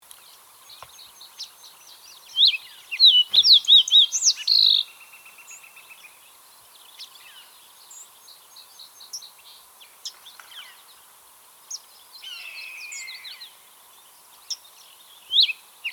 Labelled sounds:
Slate-colored Fox Sparrow (Passerella schistacea)
- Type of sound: song
- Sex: male
- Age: adult
- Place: Onion Valley Reservoir, Humboldt County, Nevada, United States
- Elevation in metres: 2200
- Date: 2020-07-12 07:00
- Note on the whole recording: About 5m away in riparian willow thicket amidst sagebrush steppe